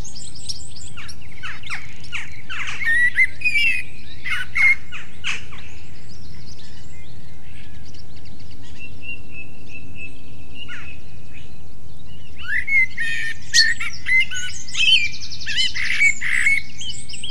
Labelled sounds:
Common Blackbird (Turdus merula)
- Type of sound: song